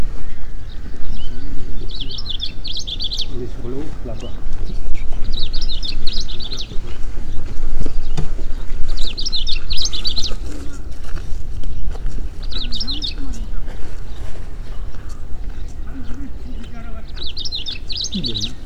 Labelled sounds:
Long-tailed Rosefinch (Carpodacus sibiricus)
- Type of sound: song
- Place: Ulaanbaatar, Xan-Uul, Ulaanbaatar, Mongolia
- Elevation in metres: 1200
- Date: 2023-05-21 13:39